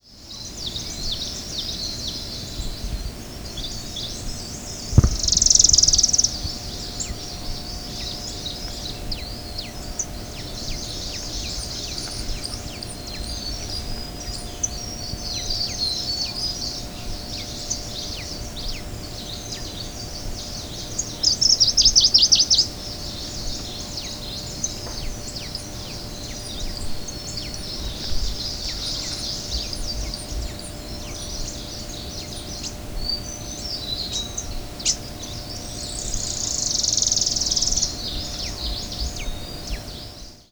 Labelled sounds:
Buff-barred Warbler (Phylloscopus pulcher)
- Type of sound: song
- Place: Ang Ka Summit Trail, Doi Inthanon National Park, Thailand
- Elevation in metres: 2600
- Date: 1991-03-20